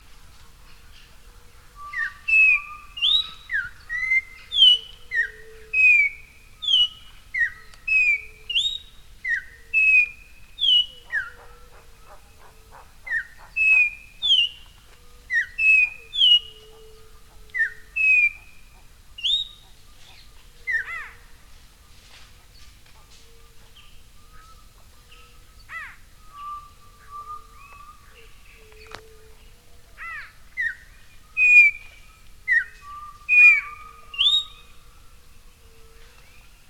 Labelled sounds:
Orange-backed Troupial (Icterus croconotus)
- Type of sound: song
- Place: Pantanal, Pixaim area, Mato Grosso, Brazil
- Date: 2005-07-31 06:15
- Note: ID certainty 100%. (Archiv. tape 378 side B track 15 seq. A)